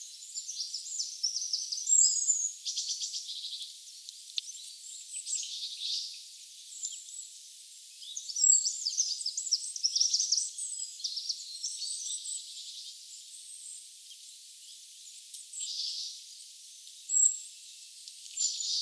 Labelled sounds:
Eurasian Treecreeper (Certhia familiaris)
- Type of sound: call